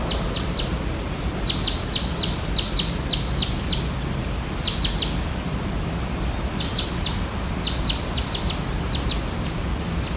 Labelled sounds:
Red Crossbill (Loxia curvirostra)
- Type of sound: call
- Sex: male
- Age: adult
- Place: Glen Kyllachy, United Kingdom
- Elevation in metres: 400
- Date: 2022-01-20 15:00
- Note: Feeding on pine cones c.10m away